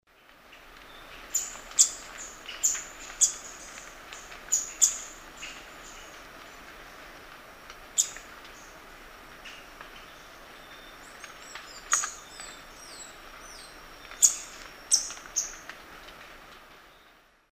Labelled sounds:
Scaly-throated Foliage-gleaner (Anabacerthia variegaticeps)
- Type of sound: call
- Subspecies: temporalis
- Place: Esmeraldas: El Cristal Alto, Río Pachamama valley, Ecuador
- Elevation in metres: 1250